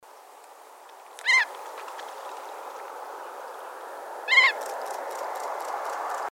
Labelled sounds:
Crab-plover (Dromas ardeola)
- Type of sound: flight call
- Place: Makkah Province, Saudi Arabia
- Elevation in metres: 0
- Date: 2014-01-19 10:00